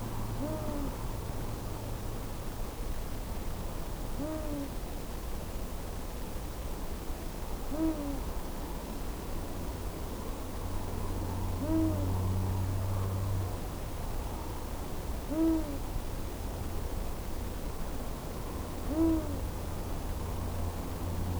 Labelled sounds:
Long-eared Owl (Asio otus)
- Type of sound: song